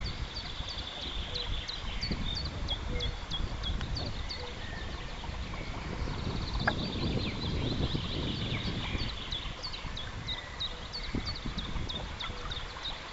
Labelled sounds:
Common Chiffchaff (Phylloscopus collybita)
- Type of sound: song
- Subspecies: abietinus
- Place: Bolshaja Kokshaga, Russian Federation
- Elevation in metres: 100
- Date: 2012-05-06